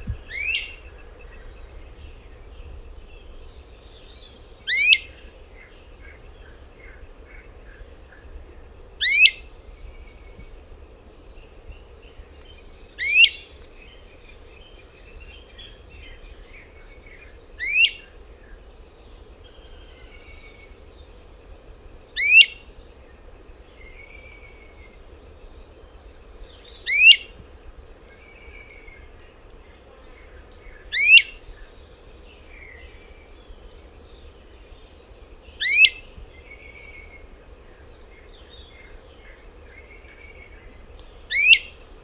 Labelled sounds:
Great Crested Flycatcher (Myiarchus crinitus)
- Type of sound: call